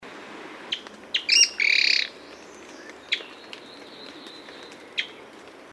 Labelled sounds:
Serra do Mar Tyrant-Manakin (Neopelma chrysolophum)
- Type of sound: call, song
- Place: Serra do Mar State Park. Santa Virgínia, Brazil
- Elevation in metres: 900
- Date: 2009-04-20 06:50